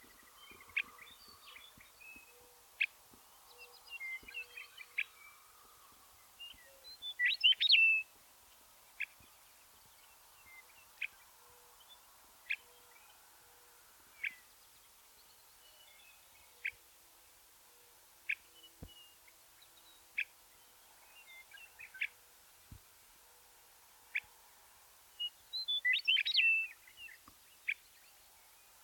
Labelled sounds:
Western Meadowlark (Sturnella neglecta)
- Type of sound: call, song
- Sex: female, male
- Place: Willowbrook, Okanagan-Similkameen, British Columbia, Canada
- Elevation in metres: 550
- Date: 2022-07-20 06:00